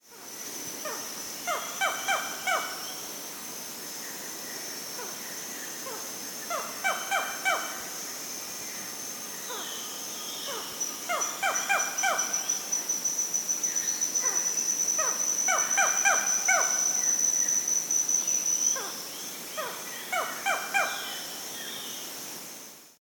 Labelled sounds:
Lined Forest Falcon (Micrastur gilvicollis)
- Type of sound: song
- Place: Cabo Frio camp -- Biological Dynamics of Forest Fragments Project, Brazil
- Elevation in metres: 160
- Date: 2018-07-15 06:39